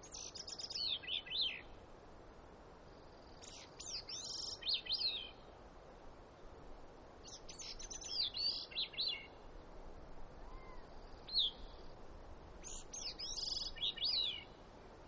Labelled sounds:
Grey-cheeked Thrush (Catharus minimus)